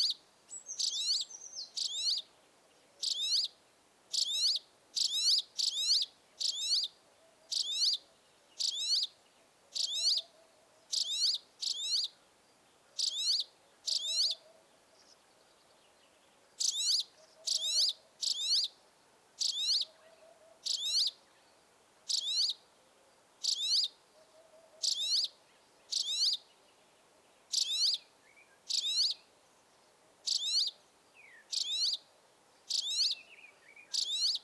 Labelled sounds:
Rock Sparrow (Petronia petronia)